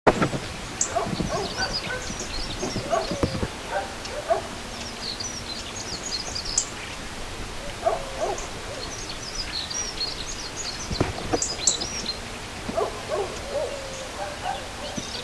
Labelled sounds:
Dunnock (Prunella modularis)
- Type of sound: song
- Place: lora del río, sevilla, andalucía, Spain
- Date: 2014-01-08